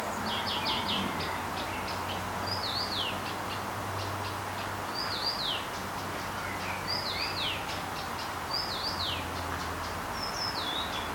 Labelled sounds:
Blyth's Reed Warbler (Acrocephalus dumetorum)
- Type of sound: song
- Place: Stockholm, Stockholm Municipality, Stockholms län, Sweden
- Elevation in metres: 30
- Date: 2021-06-02 18:30
- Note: In dense vegetation but in very urban area in the middle of Stockholm! Singing from low position in bushes and not revealing itself. Here imitating Common Rosefinch